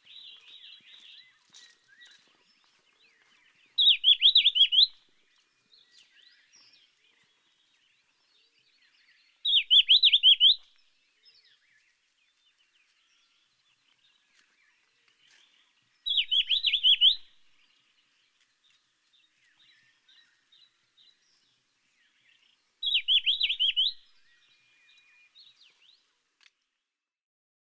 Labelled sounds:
Tawny-breasted Wren-Babbler (Spelaeornis longicaudatus)
- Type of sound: song